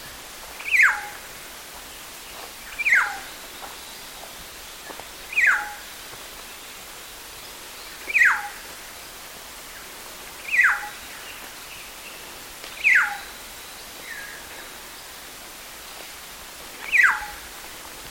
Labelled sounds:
Wetar Oriole (Oriolus finschi)
- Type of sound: song
- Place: Wetar Island, Indonesia
- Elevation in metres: 190
- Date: 2014-10-12 10:30
- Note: This taxa considered a separate species, Wetar Oriole